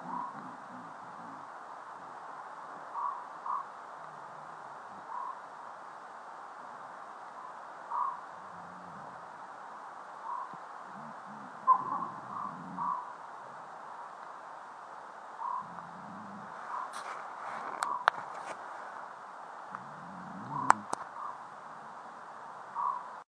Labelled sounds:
African Scops Owl (Otus senegalensis)
- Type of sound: call